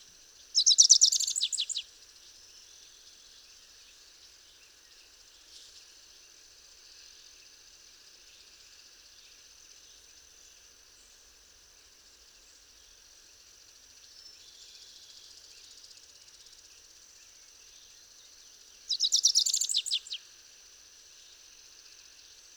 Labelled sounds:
Rufous-crowned Sparrow (Aimophila ruficeps)
- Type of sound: song
- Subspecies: duponti
- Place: Botanical Garden UNAM, Mexico
- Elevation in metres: 2300
- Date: 2018-06-06 09:30
- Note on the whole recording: wildtronics Mono Amplified Tascam DR 05 aufilter